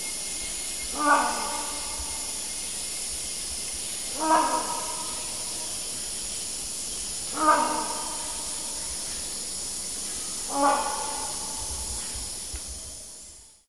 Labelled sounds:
Rhinoceros Hornbill (Buceros rhinoceros)
- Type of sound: call